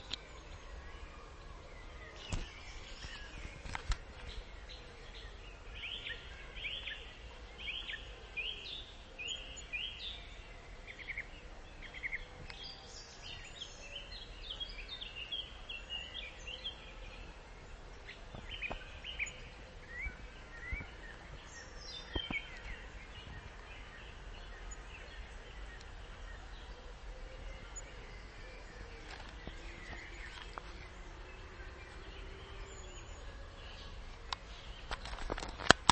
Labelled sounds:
Song Thrush (Turdus philomelos)
- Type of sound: song
- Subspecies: philomelos
- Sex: male
- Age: adult
- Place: Gmina Kęty (near Kęty), Powiat oświęcimski, Małopolskie, Poland
- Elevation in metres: 280
- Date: 2021-06-07 19:56